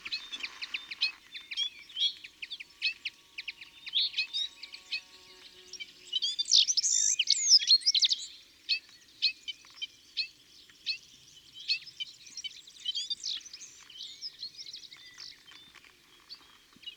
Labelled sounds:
Citril Finch (Carduelis citrinella)
- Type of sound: call, song, subsong
- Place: Arrondissement de Carpentras (near Bédoin), Vaucluse, Provence-Alpes-Côte d'Azur, France
- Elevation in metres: 1800
- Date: 2022-05-16 09:00